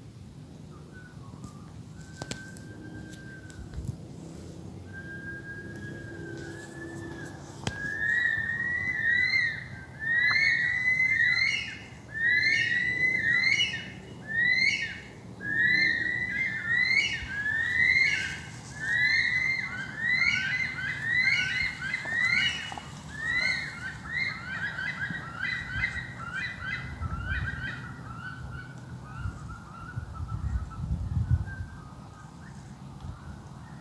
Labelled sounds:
Bush Stone-curlew (Burhinus grallarius)